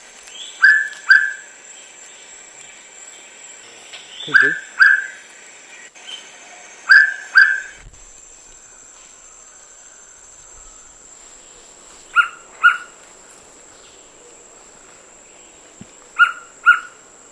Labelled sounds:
Hooded Pitta (Pitta sordida)
- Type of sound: call, song
- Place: Gomantong Caves, Kinabatangan, Sabah, Borneo, Malaysia
- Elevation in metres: 30
- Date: 2015-08-28 15:30